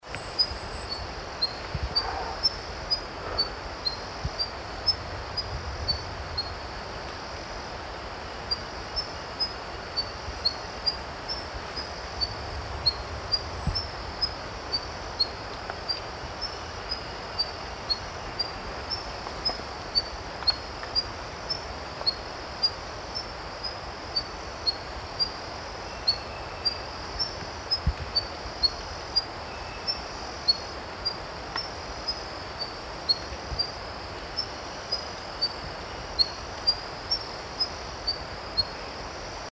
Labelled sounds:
Friendly Fantail (Rhipidura albolimbata)
- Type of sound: song
- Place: 'Warili Lodge' near Tari, Southern Highlands, Papua New Guinea
- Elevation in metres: 2000
- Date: 2006-12-24 17:00